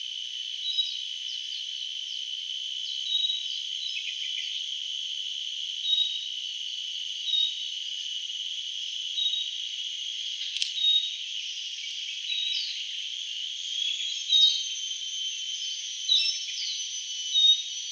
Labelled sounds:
Asian Glossy Starling (Aplonis panayensis)
- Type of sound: call
- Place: West Coast Park, Singapore
- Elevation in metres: 10
- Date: 2020-02-22 12:17
- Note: Foraging on fruiting tree